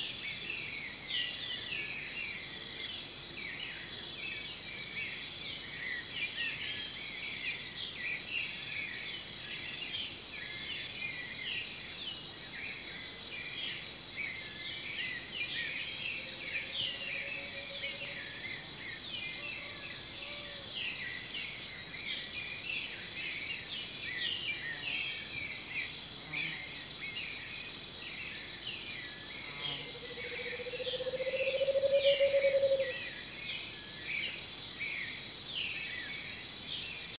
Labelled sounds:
Scaled Antpitta (Grallaria guatimalensis)
- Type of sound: song